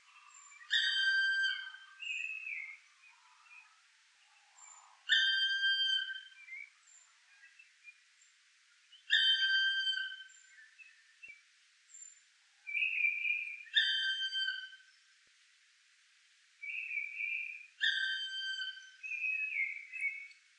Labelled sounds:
Black Woodpecker (Dryocopus martius)
- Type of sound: call
- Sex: male
- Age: adult
- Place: Rödental, Oberfranken, Bayern, Germany
- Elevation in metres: 360
- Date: 2022-02-27 17:00